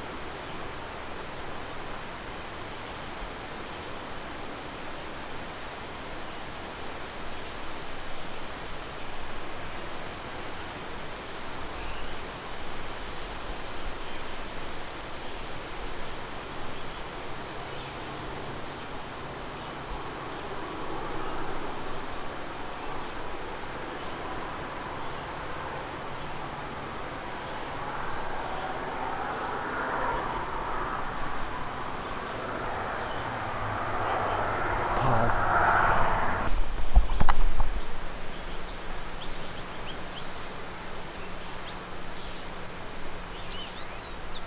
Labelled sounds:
American Redstart (Setophaga ruticilla)
- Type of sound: song